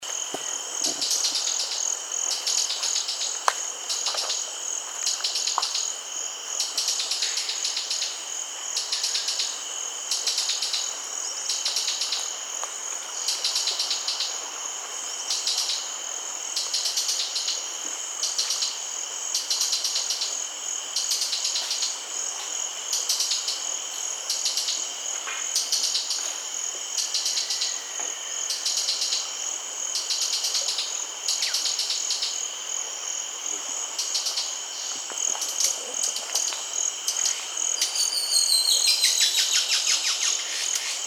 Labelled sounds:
Green-and-rufous Kingfisher (Chloroceryle inda)
- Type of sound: call
- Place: Poti Hill, N Palumeu, Suriname
- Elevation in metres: 170
- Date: 2011-03-13 11:40
- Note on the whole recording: Aggresive response to playback by a bird sitting about 3-4m up in dense vine tangle where river flooded edge of forest. Two birds present. Same bird as on XC74998, XC75001 on mic ticking and 'singing', second bird giving perched call at 44sec then fligh calls at 55 sec while 'singing' bird remained